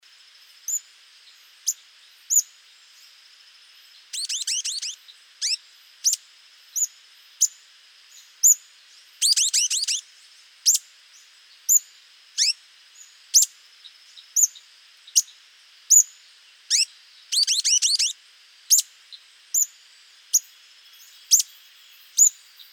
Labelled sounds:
Saw-billed Hermit (Ramphodon naevius)
- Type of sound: flight call, song
- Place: Ubatuba, SP. Fazenda Angelim, Brazil
- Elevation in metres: 30
- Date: 2006-10-03 05:25
- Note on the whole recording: Humid lowland forest. Perched 1.5 m above ground in the undergrowth. At the end, in flight